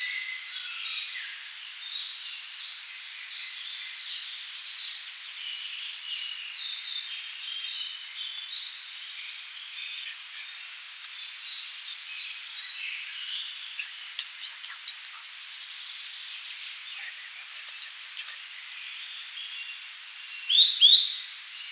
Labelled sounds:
Collared Flycatcher (Ficedula albicollis)